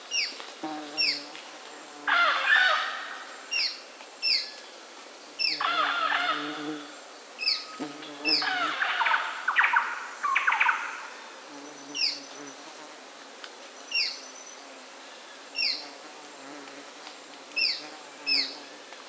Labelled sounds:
Silvery-flanked Antwren (Myrmotherula luctuosa)
- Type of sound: call